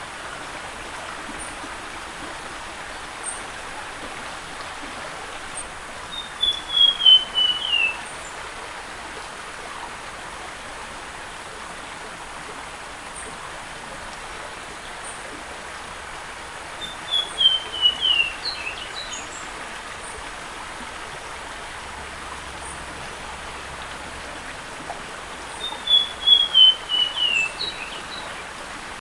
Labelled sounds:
Blue-black Grosbeak (Cyanoloxia cyanoides)
- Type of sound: song